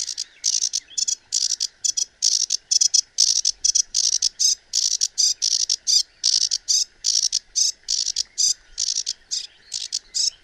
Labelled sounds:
Sedge Warbler (Acrocephalus schoenobaenus)
- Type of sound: song